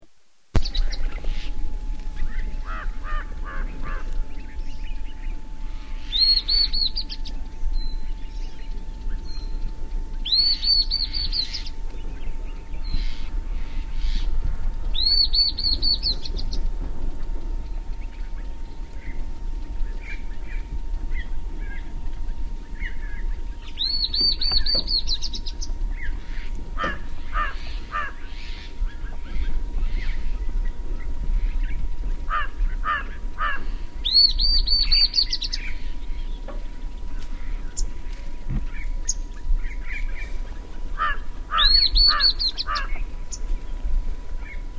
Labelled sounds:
Chestnut-capped Babbler (Timalia pileata)
- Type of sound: song
- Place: Chitwan National Park, Narayani, Central Region, Nepal
- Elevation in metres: 190
- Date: 2010-12-16 10:00